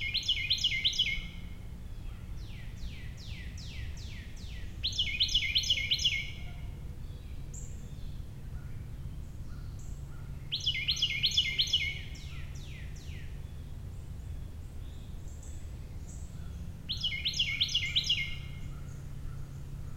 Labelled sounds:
Carolina Wren (Thryothorus ludovicianus)